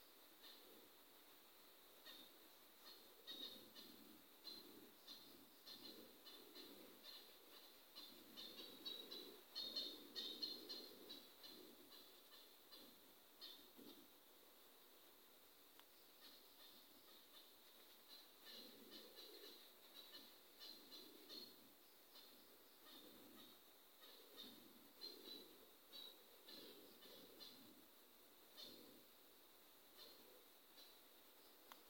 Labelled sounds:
Mindoro Hornbill (Penelopides mindorensis)
- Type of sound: call